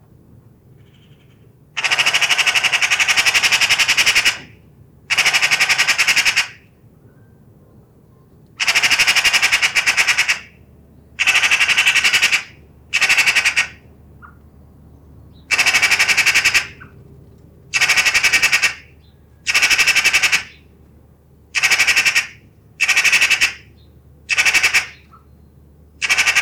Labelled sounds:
Eurasian Magpie (Pica pica)
- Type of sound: call
- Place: Arnhem, Arnhem, Gelderland, Netherlands
- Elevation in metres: 10
- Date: 2019-07-27 04:57